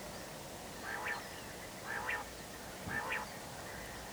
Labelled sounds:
Common Quail (Coturnix coturnix)
- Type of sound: call
- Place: Soulaire-et-Bourg, Maine-et-Loire, Pays de la Loire, France
- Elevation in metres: 20
- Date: 2021-05-11 06:00